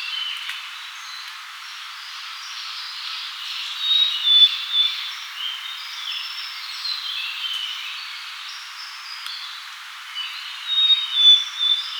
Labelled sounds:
Swynnerton's Robin (Swynnertonia swynnertoni)